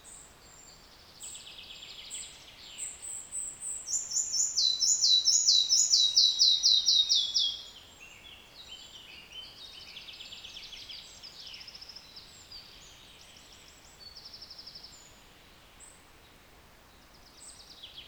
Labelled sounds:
Red-breasted Flycatcher (Ficedula parva)
- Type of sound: song